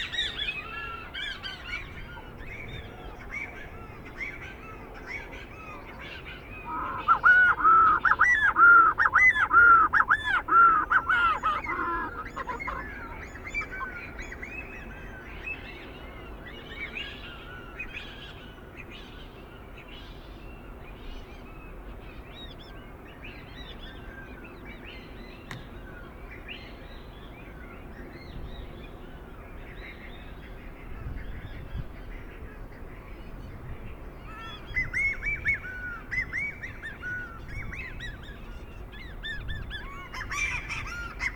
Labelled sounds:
Boyd's Shearwater (Puffinus boydi)